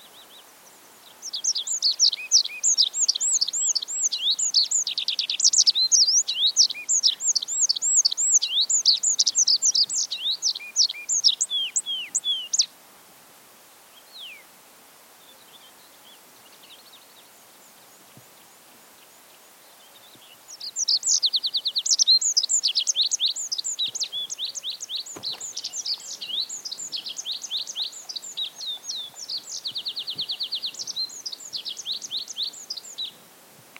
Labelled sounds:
Olive-backed Pipit (Anthus hodgsoni)
- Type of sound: song